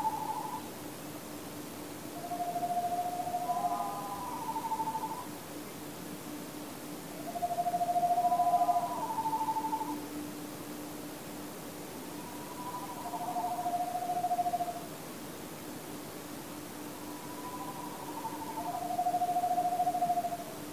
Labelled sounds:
Tawny Owl (Strix aluco)